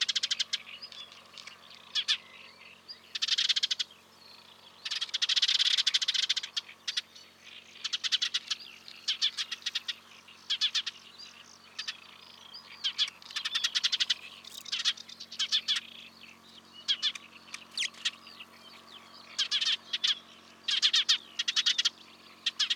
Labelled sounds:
Eurasian Tree Sparrow (Passer montanus)
- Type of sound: call